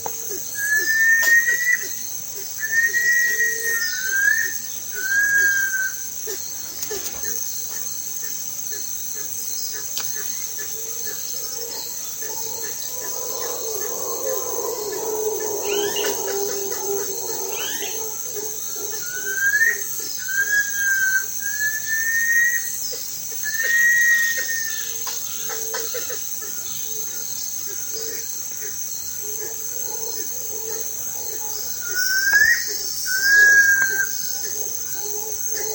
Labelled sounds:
Barred Puffbird (Nystalus radiatus)
- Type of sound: song